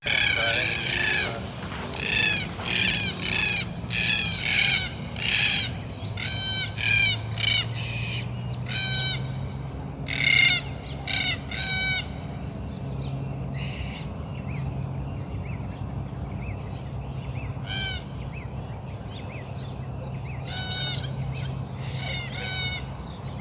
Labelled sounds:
Red-tailed Black Cockatoo (Calyptorhynchus banksii)
- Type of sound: flight call
- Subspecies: banksii
- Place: Charles Darwin University, Darwin Municipality, Northern Territory, Australia
- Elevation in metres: 10
- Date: 2021-05-31 08:50